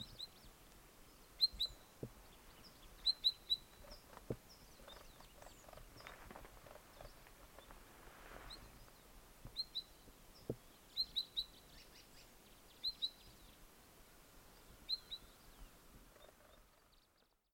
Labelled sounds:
Long-tailed Rosefinch (Carpodacus sibiricus)
- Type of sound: call